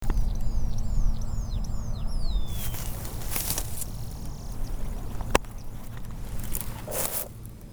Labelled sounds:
Red-throated Pipit (Anthus cervinus)
- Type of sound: song
- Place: Noyabrsk, Gorod Noyabr'sk, Yamalo-Nenetskiy, Russian Federation
- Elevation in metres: 90
- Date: 2018-06-01 18:30